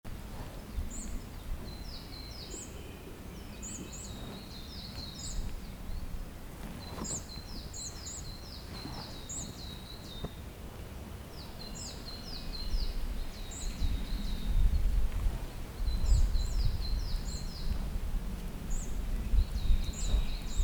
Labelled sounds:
Hawfinch (Coccothraustes coccothraustes)
- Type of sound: call
- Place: Lörrach (near Fröhnd), Freiburg, Baden-Württemberg, Germany
- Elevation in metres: 700
- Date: 2022-06-06 8:07